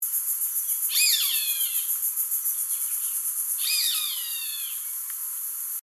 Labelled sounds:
Roadside Hawk (Rupornis magnirostris)
- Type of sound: call
- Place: Marqués de Comillas, Chiapas, Mexico
- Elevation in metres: 150
- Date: 2016-06-28 11:30